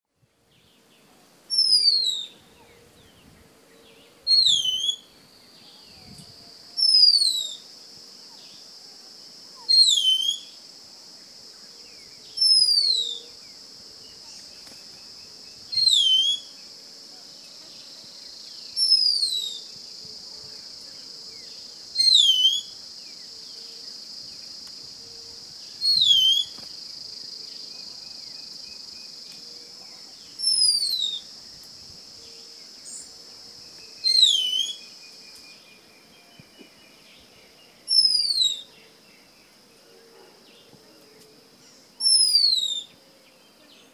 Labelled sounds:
Plumbeous-backed Thrush (Turdus reevei)
- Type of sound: call, duet
- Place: Reserva Natural La Ceiba (Zapotillo - Loja) Malvas, Ecuador
- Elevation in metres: 260
- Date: 2015-05-03 07:00